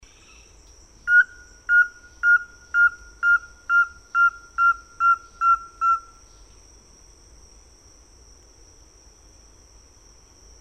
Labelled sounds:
Rusty-belted Tapaculo (Liosceles thoracicus)
- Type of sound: Song
- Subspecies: thoracicus
- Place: Brazil Parque Nacional da Amazônia, Brazil
- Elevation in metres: 50
- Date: 2000-11-23 08:48